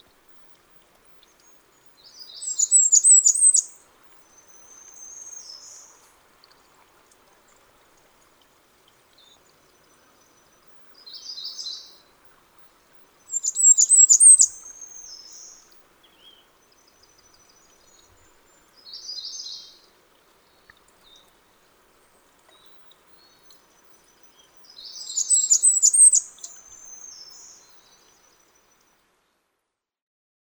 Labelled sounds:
Blackburnian Warbler (Setophaga fusca)
- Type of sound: song